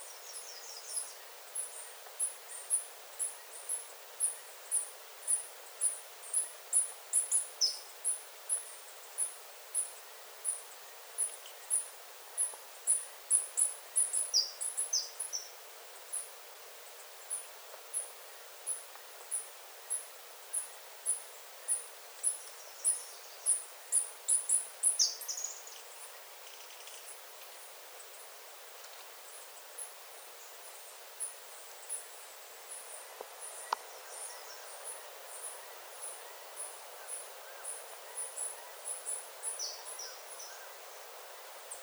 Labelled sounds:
Dusky Bush Tanager (Chlorospingus semifuscus)
- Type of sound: song